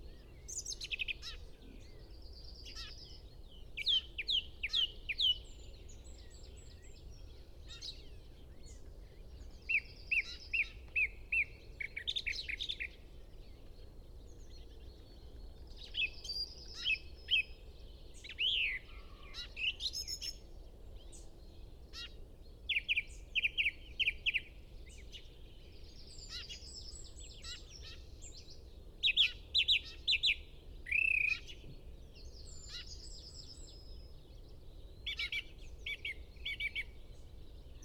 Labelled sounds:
Song Thrush (Turdus philomelos)
- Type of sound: song